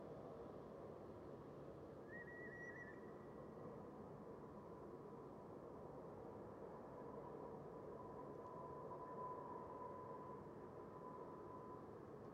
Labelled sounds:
Western Barn Owl (Tyto alba)
- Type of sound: flight call
- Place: Vallès Oriental (near Parets del Vallès), Barcelona, Catalunya, Spain
- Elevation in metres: 110
- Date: 2020-11-15 00:18